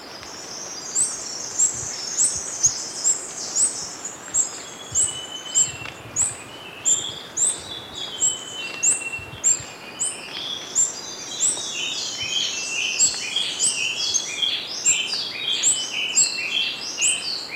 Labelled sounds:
White-throated Daggerbill (Schistes albogularis)
- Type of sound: song